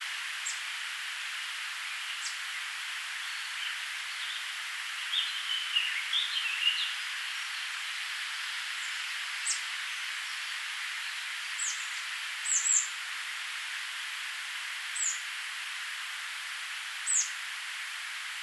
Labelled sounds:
Marsh Tit (Poecile palustris)
- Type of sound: call
- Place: Siebentischwald, Augsburg, Bavarian Swabia, Bavaria, Germany
- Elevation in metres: 500
- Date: 2014-07-06 12:00